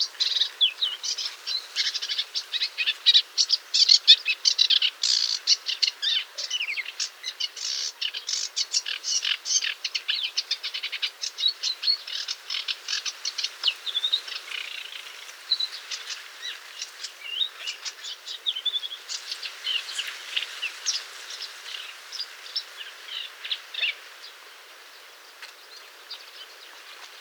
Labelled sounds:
Moustached Warbler (Acrocephalus melanopogon)
- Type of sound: song